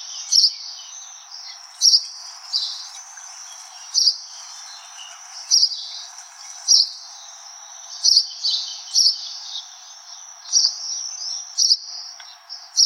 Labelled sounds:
House Sparrow (Passer domesticus)
- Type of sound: call